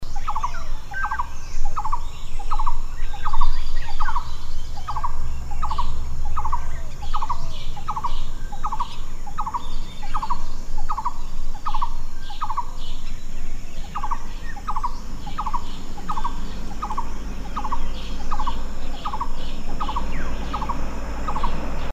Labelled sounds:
Blue-throated Barbet (Psilopogon asiaticus)
- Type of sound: song
- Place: Digboi Oilfields, Assam, India
- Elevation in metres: 220
- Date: 2011-04-09 06:00